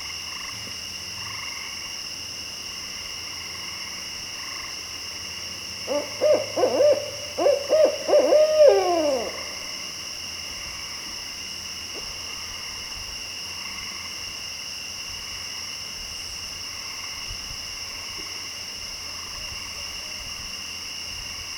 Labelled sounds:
Barred Owl (Strix varia)
- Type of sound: call